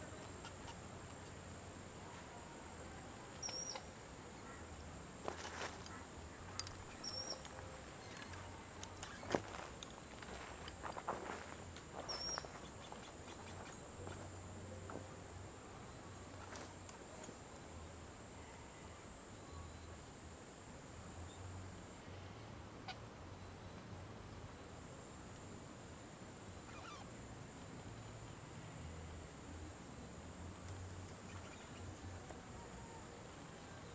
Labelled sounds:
Ochre-lored Flatbill (Tolmomyias flaviventris)
- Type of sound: song
- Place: Colosó, Sucre, Colombia
- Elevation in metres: 140
- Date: 2017-02-20 10:50
- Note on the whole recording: Calling from a hedge row of small trees between pastures. Recording unmodified